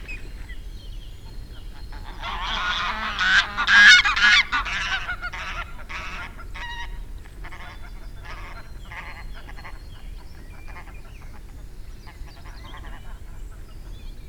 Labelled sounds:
Greylag Goose (Anser anser)
- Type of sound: call
- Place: Dervaig, Argyll and Bute, United Kingdom
- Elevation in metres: 0
- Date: 2013-04-17 05:57
- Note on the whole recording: Greylag goose calls soundscape ... not filtered ... parabolic